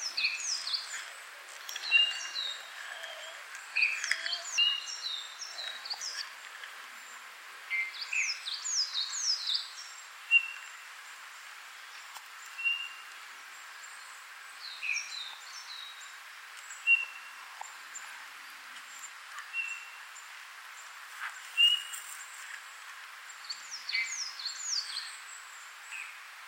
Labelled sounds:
Eurasian Bullfinch (Pyrrhula pyrrhula)
- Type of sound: call